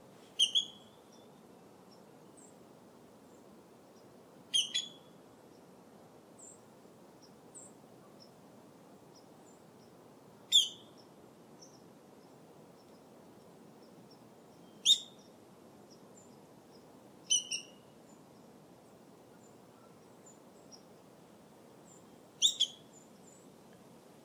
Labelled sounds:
Virginia Rail (Rallus limicola)
- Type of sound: call
- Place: Huntington (near Northport), Suffolk County, New York, United States
- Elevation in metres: 0
- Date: 2017-01-04 16:30
- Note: Increased gain and reduced noise on recording. Bird was seen (adult), but not seen while vocalizing. Presumed to be the same bird I did see. The "grunting" call was played and, to it, the bird responded with the same "grunting call." After I waited a few moments, and was getting ready to leave, the bird started making these one and two-part squeaks. Bird was on the ground in a brackish large area of phragmites at the fresh end of a large freshwater outflow/tidally influenced spartina marsh